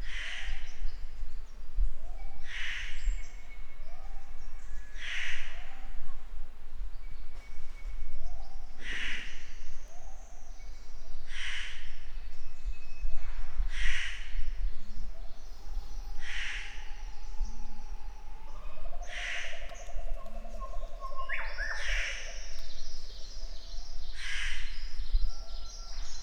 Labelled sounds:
Satin Bowerbird (Ptilonorhynchus violaceus)
- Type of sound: call